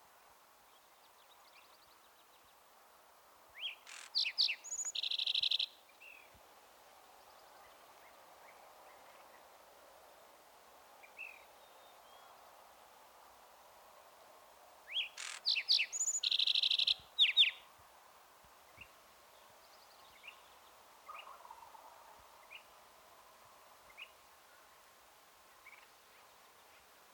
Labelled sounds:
Lark Sparrow (Chondestes grammacus)
- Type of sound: song